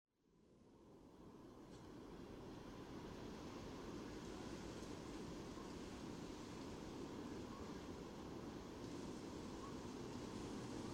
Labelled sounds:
Canada Goose (Branta canadensis)
- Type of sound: nocturnal flight call
- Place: Great Britain (near Hexham), Northumberland, England, United Kingdom
- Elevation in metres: 150
- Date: 2021-10-23 21:00
- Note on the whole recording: Nocmig recording from garden. Telinga stereo mic II with Parabola. "Traffic filter" applied in mic handle (270 Hz hpf). Some light hiss reduction in processing (Audition). Background wind noise. I have included the whole period (around 5 minutes) of a large flock flying overhead, but clearest calls are from around 2:00 minutes. Originally I had posted this as Greylag - in error. Many thanks to Stephen Welch and James Lidster for putting me right via the nocmig Facebook Group